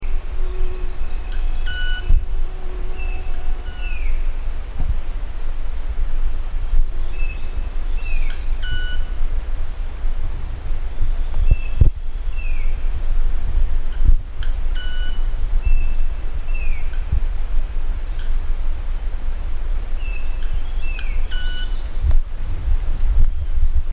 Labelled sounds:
Club-winged Manakin (Machaeropterus deliciosus)
- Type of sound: display
- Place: Mindo, Pichincha, Ecuador
- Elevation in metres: 1300
- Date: 2003-02-25
- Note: Wing-snapping